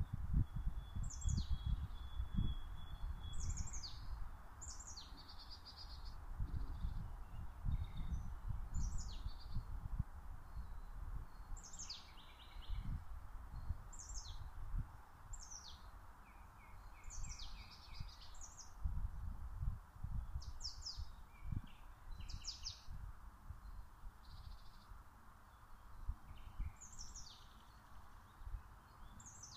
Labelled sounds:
Marsh Tit (Poecile palustris)
- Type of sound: call